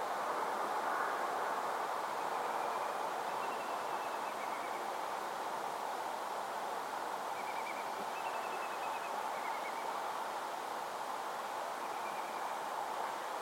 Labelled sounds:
Eurasian Whimbrel (Numenius phaeopus)